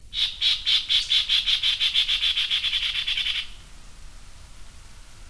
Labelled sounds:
White-breasted Tapaculo (Eleoscytalopus indigoticus)
- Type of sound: call
- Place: Itapoá - Volta Velha, Santa Catarina, Brazil
- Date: 2004-08-09 08:15
- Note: ID certainty 100%. (Archiv. tape 333 side B track 8 seq. D)